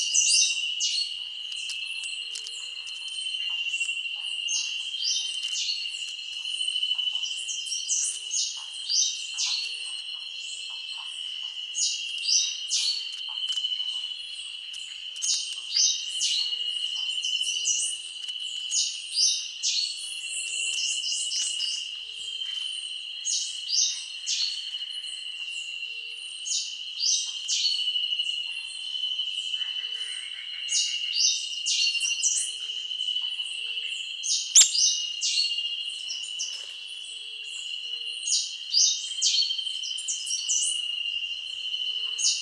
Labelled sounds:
White-lored Warbler (Myiothlypis conspicillata)
- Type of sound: song